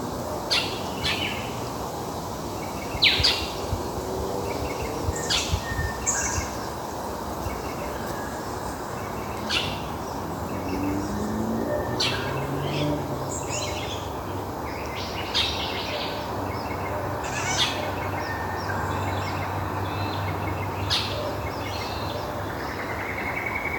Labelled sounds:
Lewin's Honeyeater (Meliphaga lewinii)
- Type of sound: call
- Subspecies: lewinii
- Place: Aspley, Brisbane City, Queensland, Australia
- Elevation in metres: 30
- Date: 2020-09-19 08:36